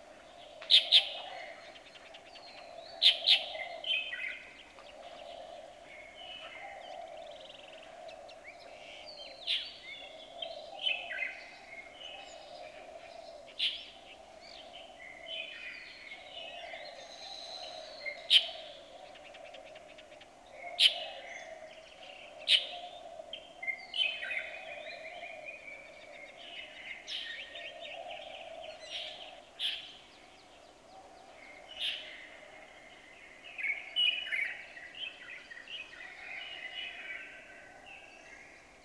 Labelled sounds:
Light-vented Bulbul (Pycnonotus sinensis)